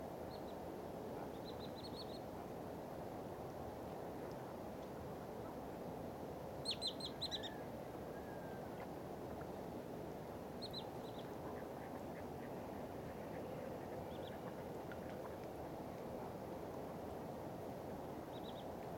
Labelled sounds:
Wood Sandpiper (Tringa glareola)
- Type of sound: flight call
- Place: Albufera de València(near Catarroja), Valencia, Comunidad Valenciana, Spain
- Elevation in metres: 0
- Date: 2020-09-09 06:00